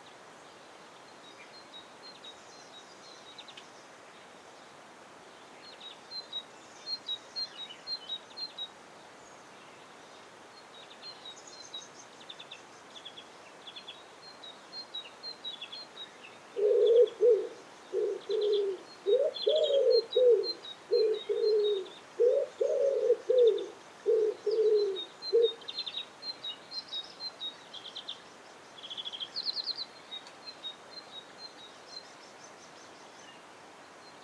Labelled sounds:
Common Wood Pigeon (Columba palumbus)
- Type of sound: song